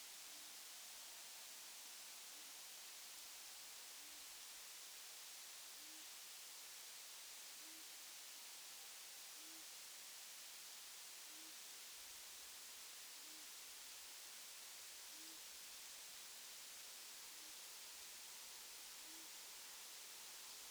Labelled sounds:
Long-eared Owl (Asio otus)
- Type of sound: song
- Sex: male
- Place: Hov, Uppsala, Uppsala län, Sweden
- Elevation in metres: 30
- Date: 2024-03-10 01:11